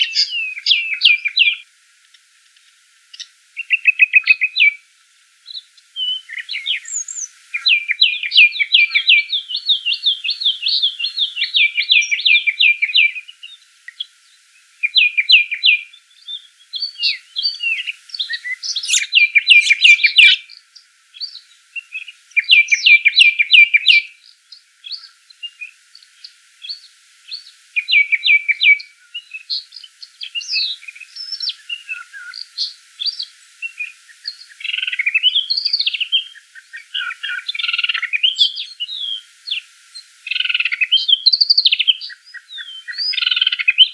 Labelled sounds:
Ashy Tit (Melaniparus cinerascens)
- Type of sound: call
- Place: Ventersdorp, Southern DC, North West, South Africa
- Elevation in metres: 1500
- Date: 2019-01-31 09:30
- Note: Bird calling in stand of thorn trees